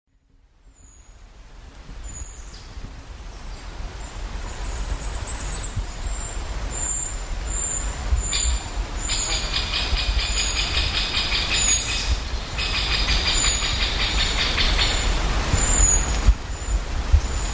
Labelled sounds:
Middle Spotted Woodpecker (Dendrocoptes medius)
- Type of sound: alarm call
- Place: Marsico nuovo, Provincia di Potenza, Basilicata, Italy
- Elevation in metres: 1300
- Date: 2012-07-10 10:00